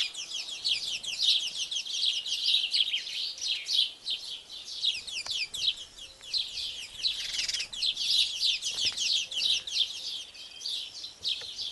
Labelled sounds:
House Sparrow (Passer domesticus)